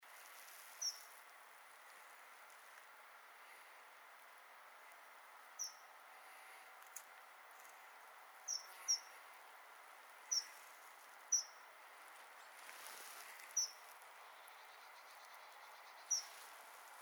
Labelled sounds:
Dunnock (Prunella modularis)
- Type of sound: call
- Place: Hel, Puck County, Pomeranian Voivodeship, Poland
- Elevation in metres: 0
- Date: 2021-10-09 16:00